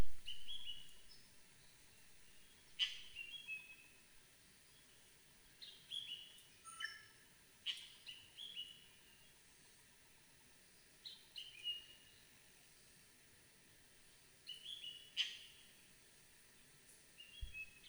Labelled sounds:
Chestnut Bulbul (Hemixos castanonotus)
- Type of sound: call
- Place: Sanming, Fujian, China
- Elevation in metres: 380
- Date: 2023-04-28 14:51